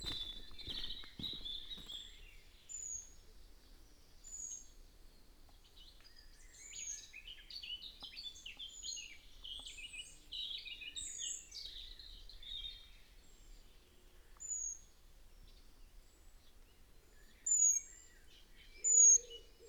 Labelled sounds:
Eurasian Treecreeper (Certhia familiaris)
- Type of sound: call
- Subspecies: britannica
- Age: juvenile
- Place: Ryedale District (near West Lutton), North Yorkshire, England, United Kingdom
- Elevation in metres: 100
- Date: 2021-07-04 07:03
- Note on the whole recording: Treecreeper call ... dpa 4060s in parabolic to MixPre3 ... not edited ... background noise ... upto three FLs present and at least one adult